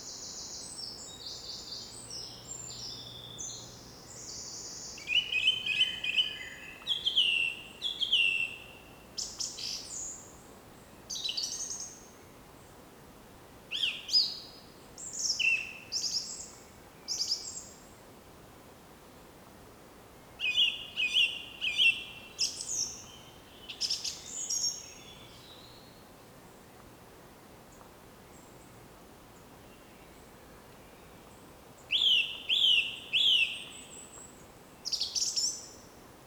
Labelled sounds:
Song Thrush (Turdus philomelos)
- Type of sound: song